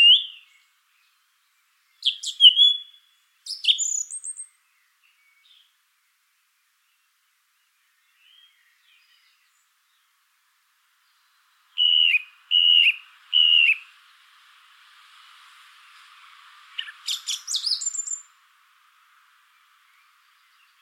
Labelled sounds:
Song Thrush (Turdus philomelos)
- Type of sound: song